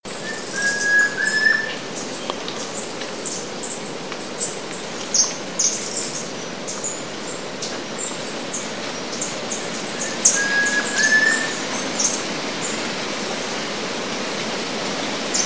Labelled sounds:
Chestnut-crowned Antpitta (Grallaria ruficapilla)
- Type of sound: song
- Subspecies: ruficapilla
- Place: Cabañas San Isidro, Cosanga, Napo, Ecuador
- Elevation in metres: 2100
- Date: 2017-11-10 16:00